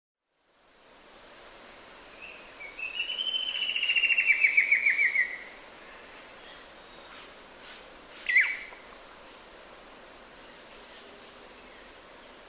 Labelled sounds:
Ivory-billed Woodcreeper (Xiphorhynchus flavigaster)
- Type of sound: song and call
- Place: PN El Rosario, Petén, Guatemala
- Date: 2024-02-18 17:00